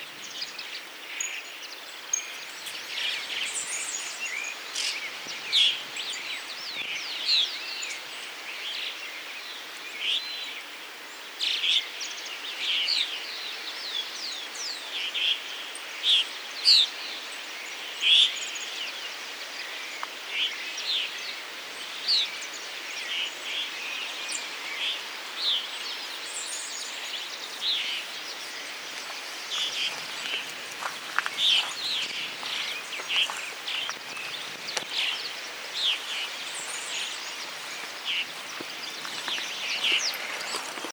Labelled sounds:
Southern Martin (Progne elegans)
- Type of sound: call